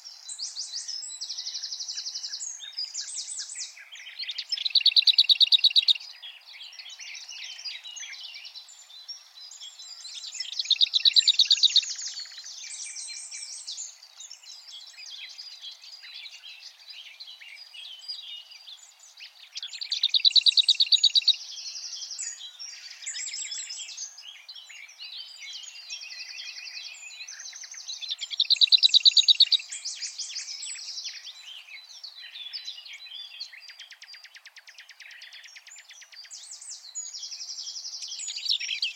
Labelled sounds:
Lesser Whitethroat (Curruca curruca)
- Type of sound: song